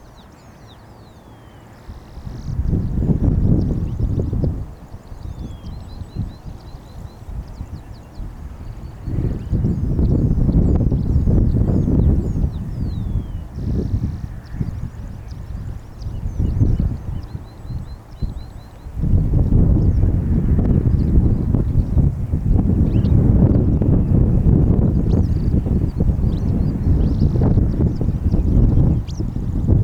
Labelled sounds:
Red-throated Pipit (Anthus cervinus)
- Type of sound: song